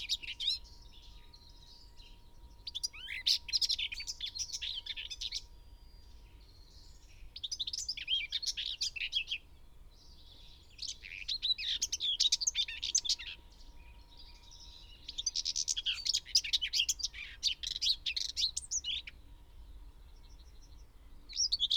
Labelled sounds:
Common Whitethroat (Curruca communis)